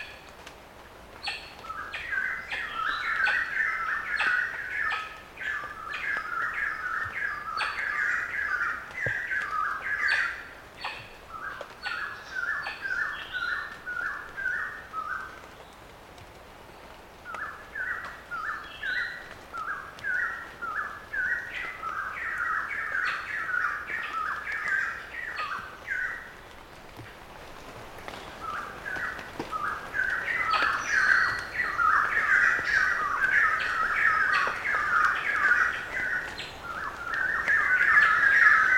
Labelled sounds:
Chestnut Wood Quail (Odontophorus hyperythrus)
- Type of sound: song